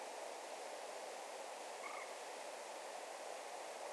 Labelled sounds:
Common Moorhen (Gallinula chloropus)
- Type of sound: flight call, nocturnal flight call
- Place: Saint-Pierre-Quiberon, Morbihan, Bretagne, France
- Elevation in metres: 10
- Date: 2019-12-01 04:00
- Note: A Common Moorhen giving a nocturnal flight call over the garden